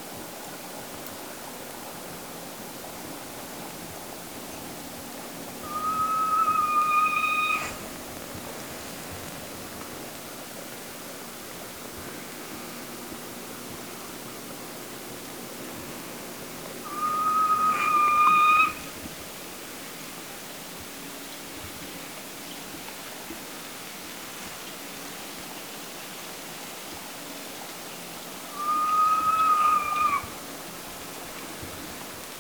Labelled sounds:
Northern Saw-whet Owl (Aegolius acadicus)
- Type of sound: alarm call